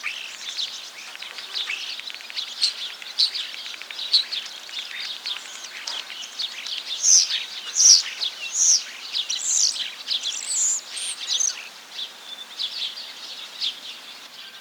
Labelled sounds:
Common Starling (Sturnus vulgaris)
- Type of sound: song